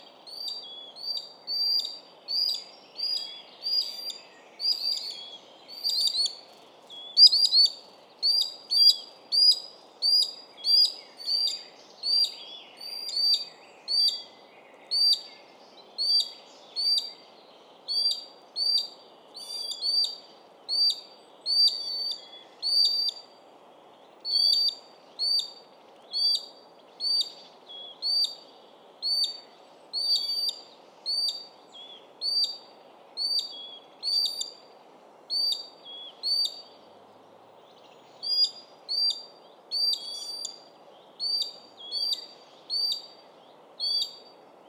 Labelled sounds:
Common Sandpiper (Actitis hypoleucos)
- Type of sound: alarm call
- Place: Baggböle, Umeå, Västerbottens län, Sweden
- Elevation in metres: 10
- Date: 2017-06-29 07:30
- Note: Calling for a Red fox passing by